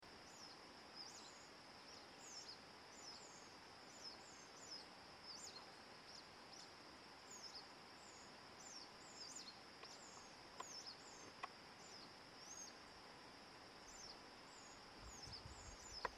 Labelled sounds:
White-naped Brushfinch (Atlapetes albinucha)
- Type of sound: song
- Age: adult
- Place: La Sofia road, Sucumbios, Ecuador
- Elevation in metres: 2600
- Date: 2018-02-20 14:08